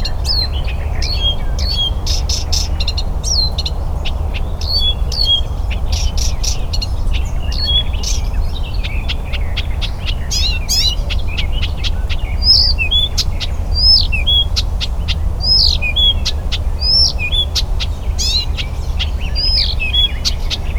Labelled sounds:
Blyth's Reed Warbler (Acrocephalus dumetorum)
- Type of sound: song